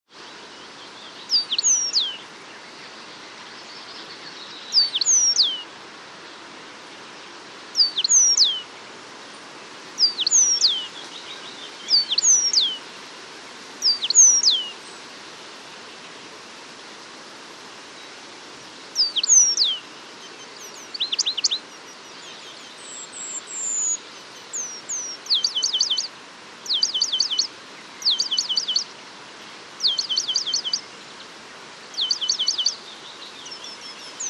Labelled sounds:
Eurasian Penduline Tit (Remiz pendulinus)
- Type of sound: Song
- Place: Bårby, Öland, Sweden
- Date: 2009-05-21 11:00
- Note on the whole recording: Windy trees in background